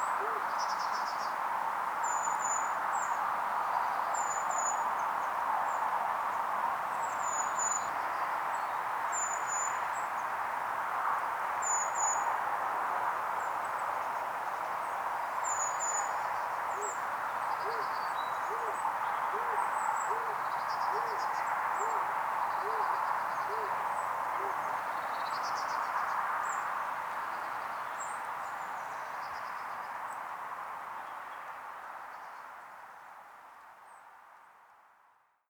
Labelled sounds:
Stock Dove (Columba oenas)
- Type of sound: song